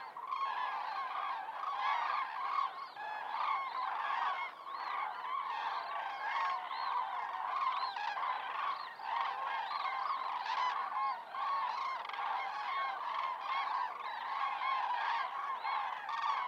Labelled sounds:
Common Crane (Grus grus)